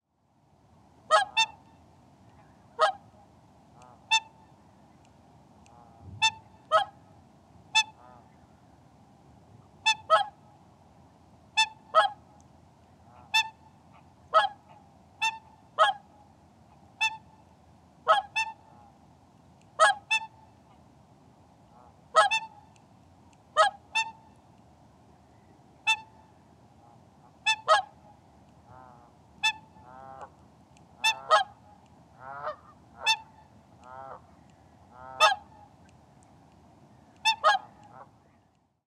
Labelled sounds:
Whooper Swan (Cygnus cygnus)
- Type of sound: call
- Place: Bådahällan, Umeå Municipality, Västerbotten County, Sweden
- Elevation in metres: 0
- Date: 2023-04-12 07:00